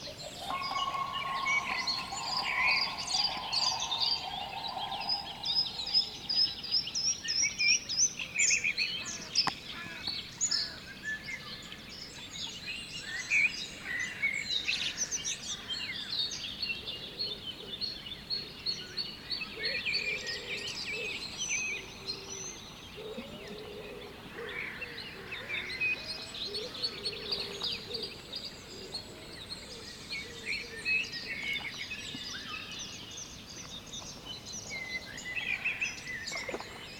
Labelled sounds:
Bluethroat (Luscinia svecica)
- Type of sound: song
- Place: Dahme-Spreewald (near Heidesee), Brandenburg, Germany
- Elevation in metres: 40
- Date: 2019-06-03 05:21